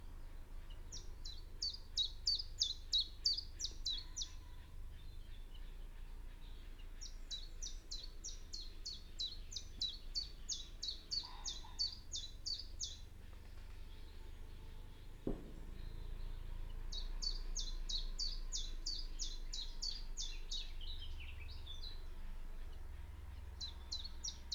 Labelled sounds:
Common Chiffchaff (Phylloscopus collybita)
- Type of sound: song
- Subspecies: collybita
- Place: Ryedale District (near West Lutton), North Yorkshire, England, United Kingdom
- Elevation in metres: 100
- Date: 2021-06-03 07:53